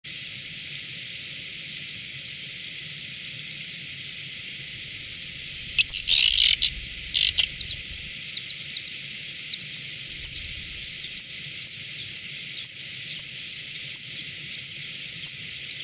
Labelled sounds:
White-throated Dipper (Cinclus cinclus)
- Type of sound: begging call, call, song
- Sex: female, male
- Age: juvenile
- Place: Selva de Irati, Spain
- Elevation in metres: 800
- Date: 2017-04-28